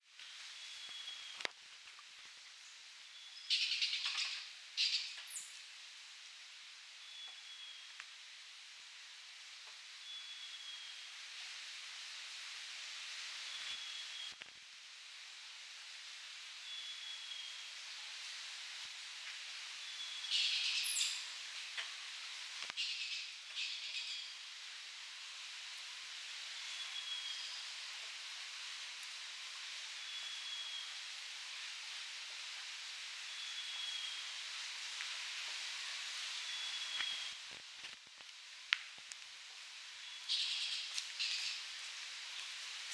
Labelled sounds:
Eyebrowed Wren-Babbler (Napothera epilepidota)
- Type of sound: song
- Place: Jianfengling Nature Reserve, Hainan Island, China
- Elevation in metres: 950
- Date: 2022-01-10 7:17